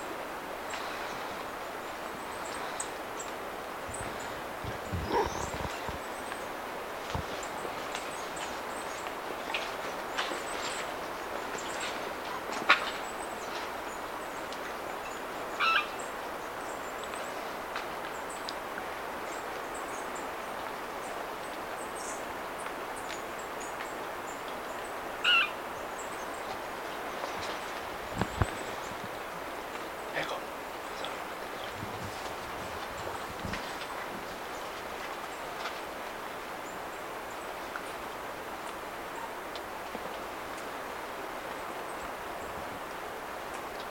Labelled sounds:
Fuertes's Parrot (Hapalopsittaca fuertesi)